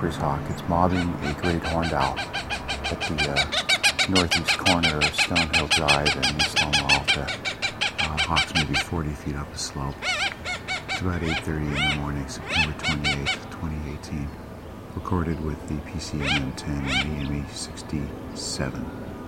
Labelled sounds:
Cooper's Hawk (Accipiter cooperii)
- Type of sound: alarm call